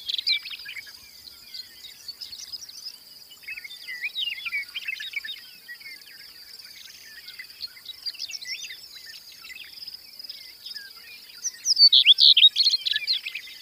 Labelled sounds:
Chestnut-collared Longspur (Calcarius ornatus)